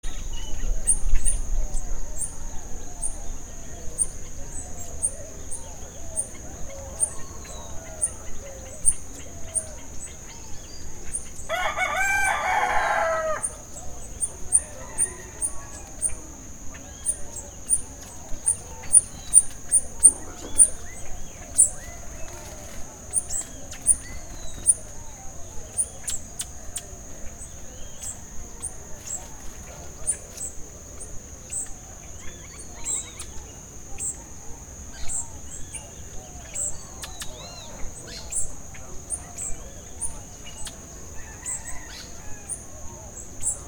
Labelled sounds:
Bananaquit (Coereba flaveola)
- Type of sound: call
- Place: Jesús, Atenas, Provincia de Alajuela, Costa Rica
- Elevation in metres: 850
- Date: 2017-01-24 09:00